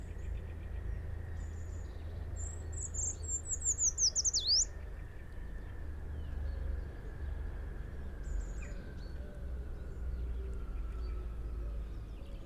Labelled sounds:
Eurasian Treecreeper (Certhia familiaris)
- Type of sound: song
- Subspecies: britannica
- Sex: male
- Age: adult
- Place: Ryedale District (near Helperthorpe), North Yorkshire, England, United Kingdom
- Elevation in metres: 80
- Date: 2023-02-06 07:43
- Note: Treecreeper song ... not edited ... background noise